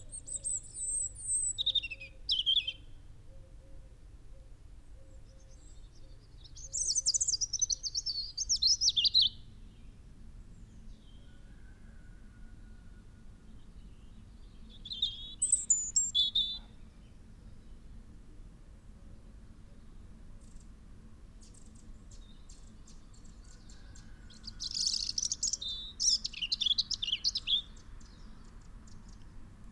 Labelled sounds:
European Robin (Erithacus rubecula)
- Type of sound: song
- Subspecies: melophilus
- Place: Ryedale District (near Helperthorpe), North Yorkshire, England, United Kingdom
- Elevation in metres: 80
- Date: 2021-01-26 08:25